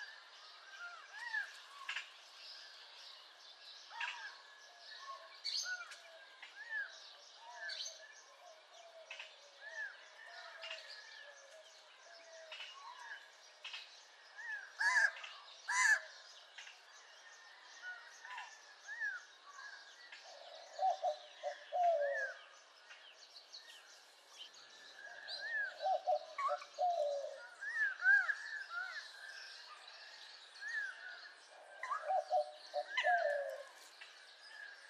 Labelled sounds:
Sinaloa Crow (Corvus sinaloae)
- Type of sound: call